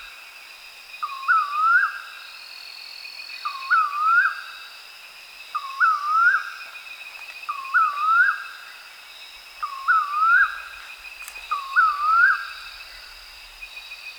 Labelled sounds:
Silky-tailed Nightjar (Antrostomus sericocaudatus)
- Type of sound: song